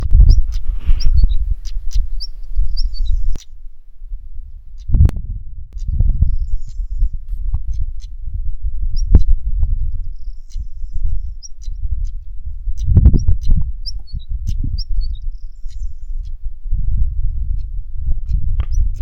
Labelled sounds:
European Stonechat (Saxicola rubicola)
- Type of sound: call
- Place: Vila Franca de Xira, Vila Franca de Xira, Lisboa, Portugal
- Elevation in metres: 0
- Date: 2020-03-04 16:30